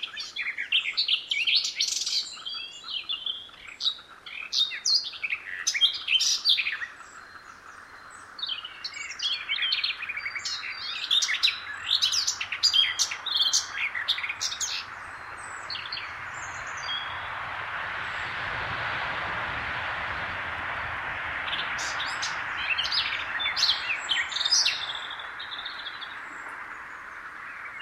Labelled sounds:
Garden Warbler (Sylvia borin)
- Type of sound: song